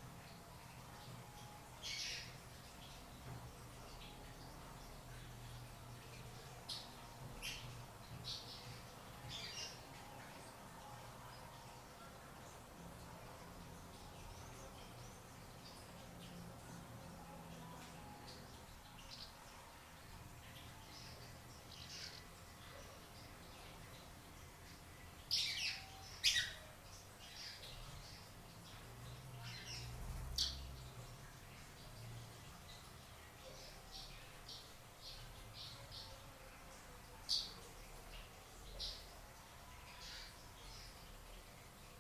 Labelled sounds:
Eurasian Crag Martin (Ptyonoprogne rupestris)